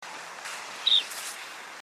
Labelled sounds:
Dunlin (Calidris alpina)
- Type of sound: call
- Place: Praia Norte, Viana do Castelo, Portugal
- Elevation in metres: 0
- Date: 2019-09-28 17:58